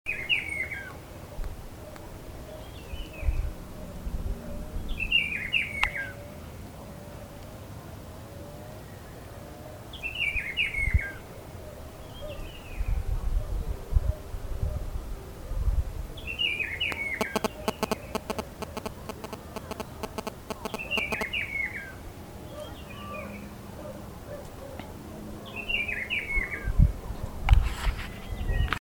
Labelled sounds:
Rufous-browed Peppershrike (Cyclarhis gujanensis)
- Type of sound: call
- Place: Quinchia, Departamento de Risaralda, Colombia
- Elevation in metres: 1650
- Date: 2012-07-21 08:09